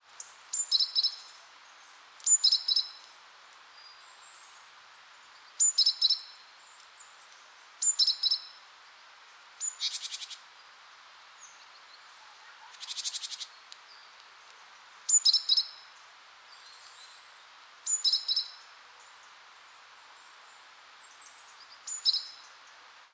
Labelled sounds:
Great Tit (Parus major)
- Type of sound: song
- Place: Chavannes-R., UNIL-Mouline (near Ecublens), Ouest lausannois, Vaud, Switzerland
- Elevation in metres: 420
- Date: 2020-01-04 12:00